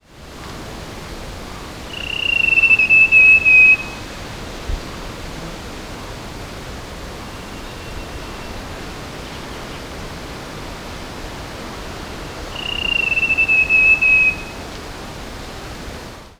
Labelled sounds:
Dark-backed Sibia (Heterophasia melanoleuca)
- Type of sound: song
- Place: KM37.5 Jeep Track, Doi Inthanon National Park, Thailand
- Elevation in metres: 1700
- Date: 1991-03-19